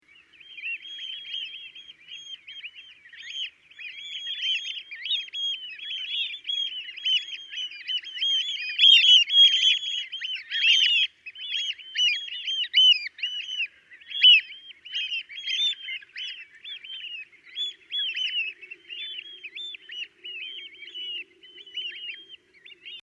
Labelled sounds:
Eurasian Oystercatcher (Haematopus ostralegus)
- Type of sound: flight call
- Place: Flauwerse Inlagen, Zeeland, Netherlands
- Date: 2008-02-16 08:30
- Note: Birds in flight